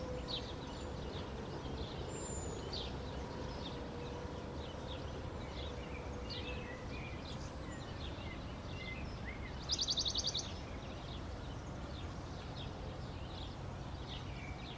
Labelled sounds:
Western Bonelli's Warbler (Phylloscopus bonelli)
- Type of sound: song